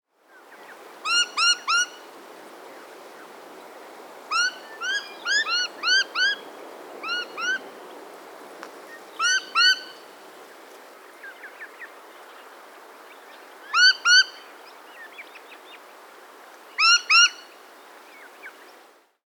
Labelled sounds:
Yellow-throated Miner (Manorina flavigula)
- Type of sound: call
- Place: Paroo Darling National Park, New South Wales, Australia
- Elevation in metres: 120
- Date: 2021-10-03 10:00